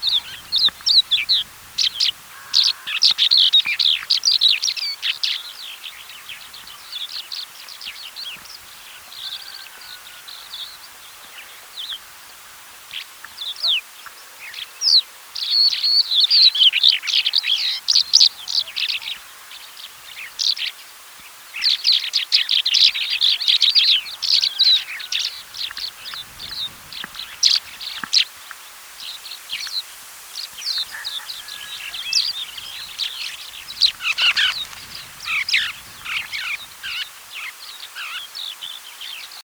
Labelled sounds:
Somali Short-toed Lark (Alaudala somalica)
- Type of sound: song